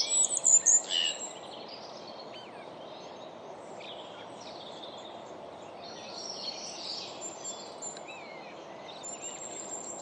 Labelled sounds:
Song Thrush (Turdus philomelos)
- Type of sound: song